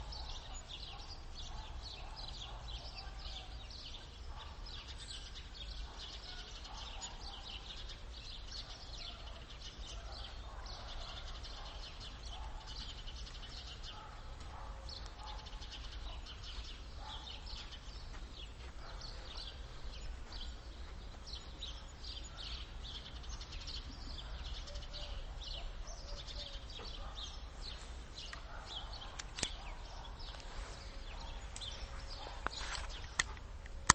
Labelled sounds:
House Sparrow (Passer domesticus)
- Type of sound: alarm call, call
- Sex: female, male
- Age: adult
- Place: Gmina Kęty (near Kęty), Powiat oświęcimski, Małopolskie, Poland
- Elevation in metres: 280
- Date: 2021-02-10 14:02